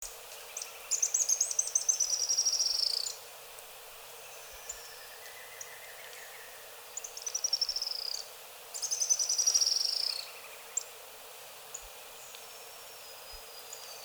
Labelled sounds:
Araucaria Tit-Spinetail (Leptasthenura setaria)
- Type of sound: song
- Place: Monte Alegre, Telêmaco Borba, Paraná, Brazil
- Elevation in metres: 850
- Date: 2013-07-16 07:00
- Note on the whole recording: FCF0900 - Fonoteca Casa da Floresta